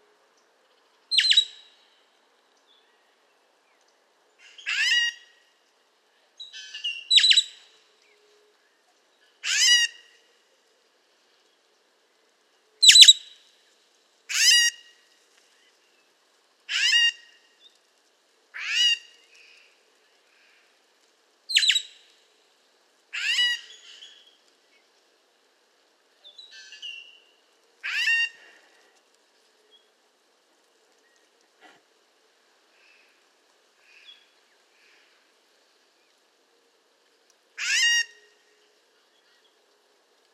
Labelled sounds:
Mexican Cacique (Cassiculus melanicterus)